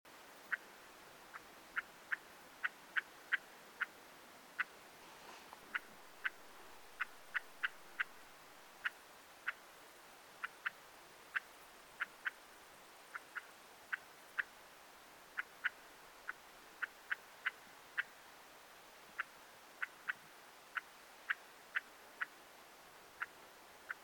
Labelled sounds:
European Nightjar (Caprimulgus europaeus)
- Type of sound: alarm call, song
- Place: Mohemmet, Skallhult, Brevik Västergötland, Sweden
- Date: 2010-07-20 23:57
- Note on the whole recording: Alarm of female and song and wingflap of male